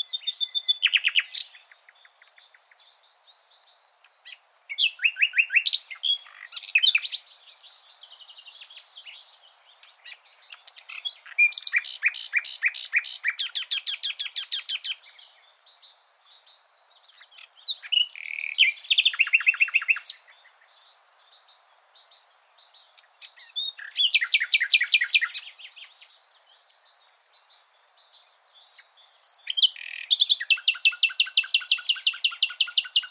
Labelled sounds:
Common Nightingale (Luscinia megarhynchos)
- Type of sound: song